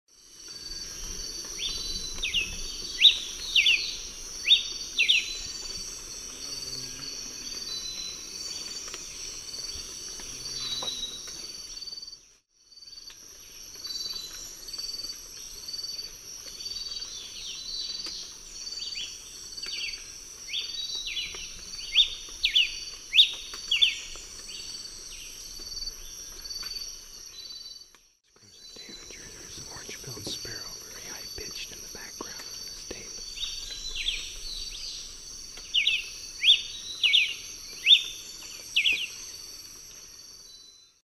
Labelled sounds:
Masked Crimson Tanager (Ramphocelus nigrogularis)
- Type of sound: subsong
- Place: Sucumbíos: 'Sacha Lodge', n bank Río Napo, Ecuador
- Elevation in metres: 220